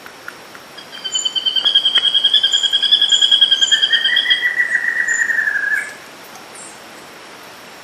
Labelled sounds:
Red-stained Woodpecker (Veniliornis affinis)
- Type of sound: song
- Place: Porto Franco, Maranhão Ecopousada Brasil, Brazil
- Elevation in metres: 280
- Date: 2019-07-13 11:38